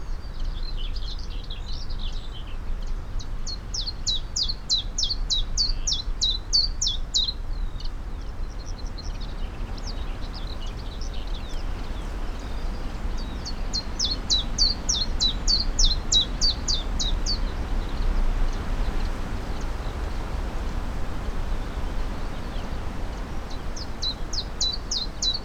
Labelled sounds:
Common Chiffchaff (Phylloscopus collybita)